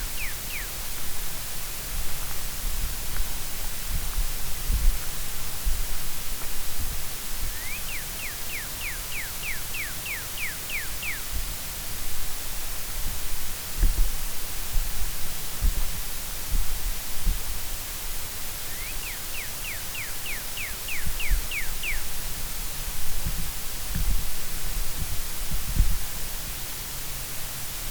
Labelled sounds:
Northern Cardinal (Cardinalis cardinalis)
- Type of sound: song